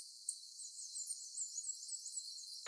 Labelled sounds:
Black-and-white Warbler (Mniotilta varia)
- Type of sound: song
- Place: Dover, Kent County, Delaware, United States
- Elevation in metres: 10
- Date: 2016-06-03 10:00
- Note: Very high pitched; not normal song. At first I thought this might be a Bay-breasted Warbler, but then I saw the bird singing. Heavily filtered and amplified, because it was nearly impossible to hear the song over a nearby robin